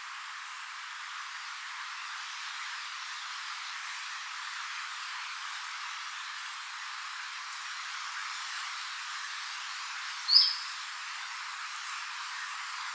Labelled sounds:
Common Chiffchaff (Phylloscopus collybita)
- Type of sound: call